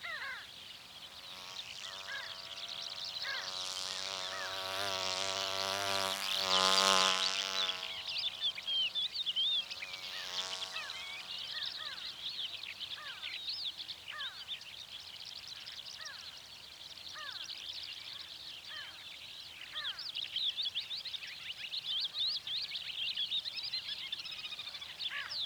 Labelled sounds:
Pin-tailed Sandgrouse (Pterocles alchata)
- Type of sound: flight call